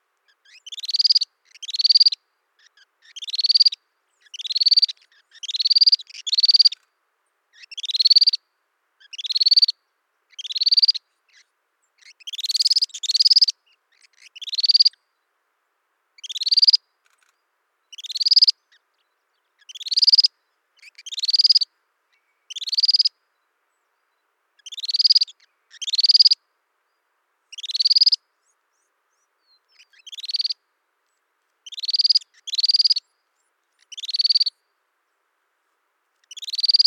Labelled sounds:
Eye-ringed Thistletail (Asthenes palpebralis)
- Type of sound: song